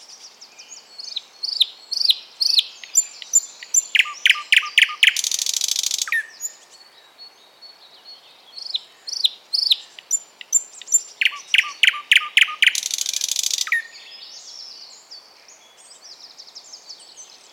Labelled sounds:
Thrush Nightingale (Luscinia luscinia)
- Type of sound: song